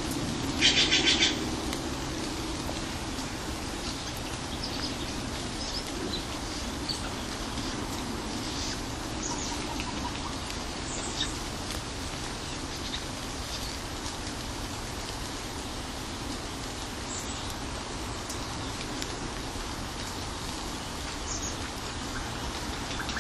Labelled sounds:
Steller's Jay (Cyanocitta stelleri)